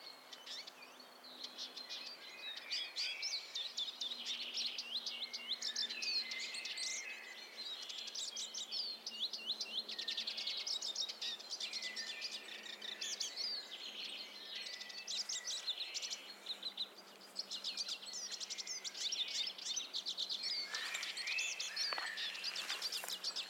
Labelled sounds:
Eurasian Siskin (Spinus spinus)
- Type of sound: imitation, song
- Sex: male
- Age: adult
- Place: Gmina Gniewino (near Łęczyn Dolny), Wejherowo County, Pomeranian Voivodeship, Poland
- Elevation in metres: 120
- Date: 2023-04-10 17:00
- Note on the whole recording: on the spruce top, other birds imitation